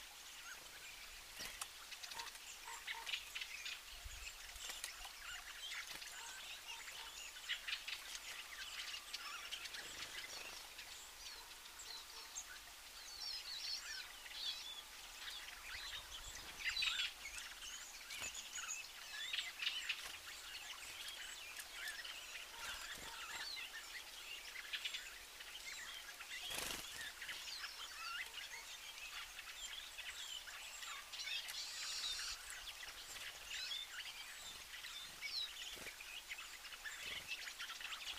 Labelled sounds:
Redwing (Turdus iliacus)